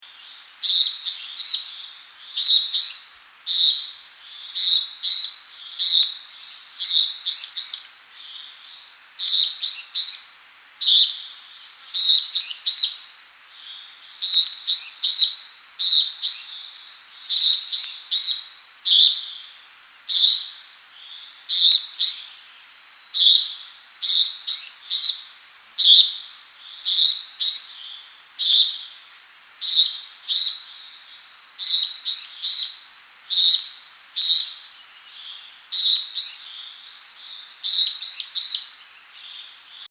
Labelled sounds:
Yellow-bellied Bulbul (Alophoixus phaeocephalus)
- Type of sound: call
- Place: Ban Bang Thieo, Khao Nor Chuchi, Krabi, Thailand
- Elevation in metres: 80
- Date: 2002-04-10